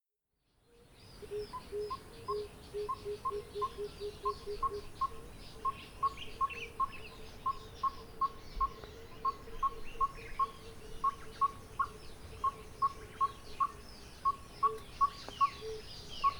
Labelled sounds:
Yellow-rumped Tinkerbird (Pogoniulus bilineatus)
- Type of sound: song
- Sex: male
- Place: Mezam, Northwest, Cameroon
- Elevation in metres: 2100
- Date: 2017-11-26 07:30